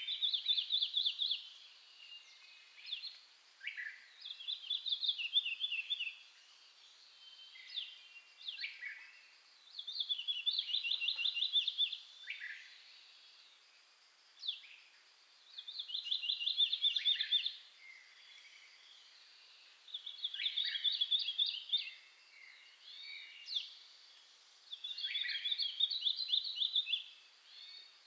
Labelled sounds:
Painted Whitestart (Myioborus pictus)
- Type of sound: dawn song